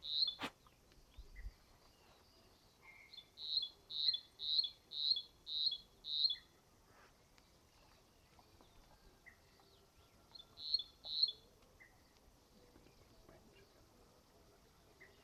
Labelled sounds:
Russet Bush Warbler (Locustella mandelli)
- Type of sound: call